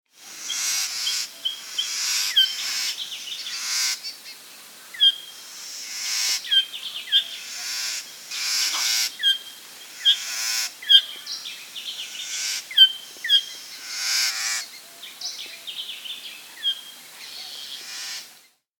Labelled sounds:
Shining Flycatcher (Myiagra alecto)
- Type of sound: call
- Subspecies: melvillensis
- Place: Kakadu National Park (near Kakadu), Northern Territory, Australia
- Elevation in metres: 20
- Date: 2012-10-03 16:30
- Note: Two pairs of Shining Flycatchers apparently 'dueling' over territory. All four birds had their necks stretched out, abdomens puffed up and tails flicking up and down